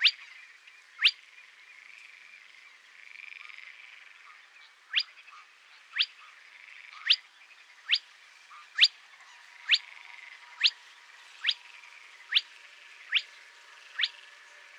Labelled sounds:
Spotted Crake (Porzana porzana)
- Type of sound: song